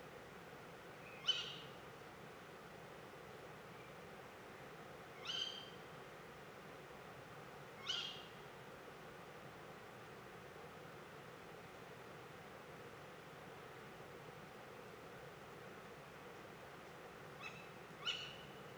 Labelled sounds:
Tawny Owl (Strix aluco)
- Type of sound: call